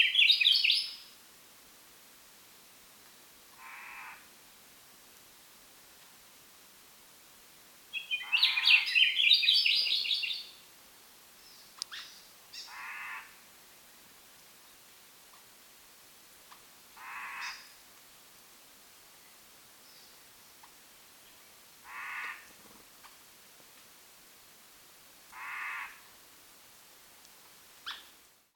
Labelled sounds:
Akiapolaau (Hemignathus wilsoni)
- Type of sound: song